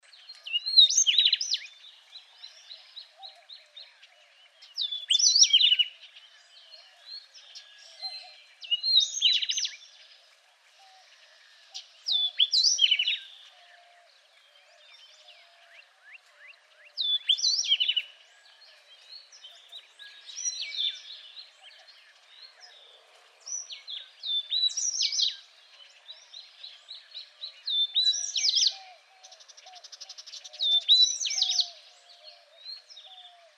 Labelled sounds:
Happy Wren (Pheugopedius felix)
- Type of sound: song
- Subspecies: sonorae
- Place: Los Hornos, Cajeme, Sonora, Mexico
- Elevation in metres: 40
- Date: 2018-05-08 18:09
- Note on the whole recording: individual no 2 recorded on this date; a pair present